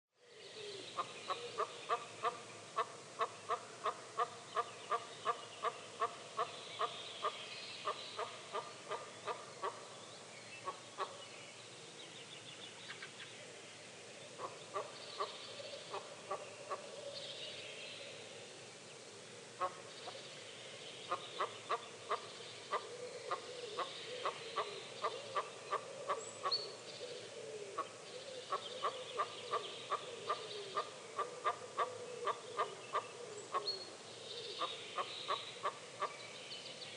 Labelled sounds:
Western Capercaillie (Tetrao urogallus)
- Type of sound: call
- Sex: female
- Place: Östervåla area, Uppland, Sweden
- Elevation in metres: 60
- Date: 2013-04-21 06:00
- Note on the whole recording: Females sitting in a pine tree at a lek